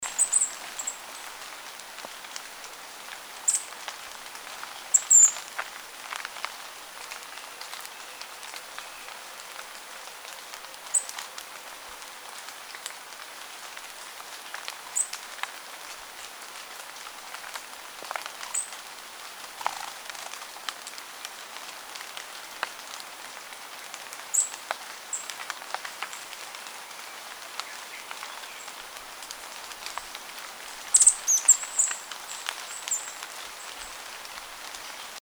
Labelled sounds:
Red-breasted Pygmy Parrot (Micropsitta bruijnii)
- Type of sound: call
- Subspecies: rosea
- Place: Chupukama Ridge Guadalcanal 1360m, Solomon Islands
- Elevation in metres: 1340
- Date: 2015-09-12 12:31
- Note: Same birds as on XC283807, XC283808. [Thanks to AMNH for allowing me to join their CEPF-funded expedition]